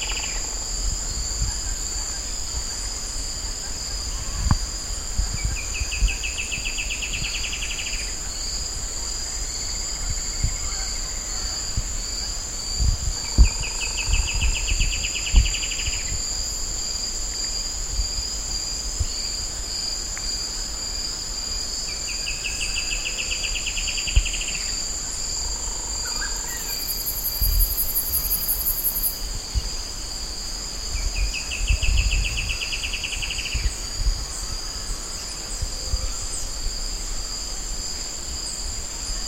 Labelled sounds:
Pygmy Antwren (Myrmotherula brachyura)
- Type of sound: song